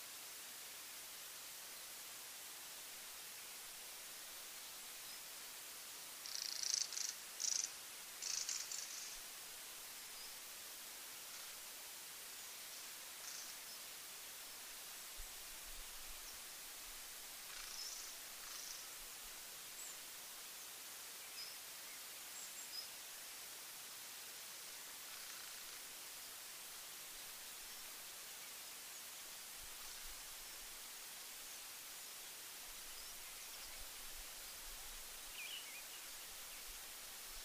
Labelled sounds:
Mistle Thrush (Turdus viscivorus)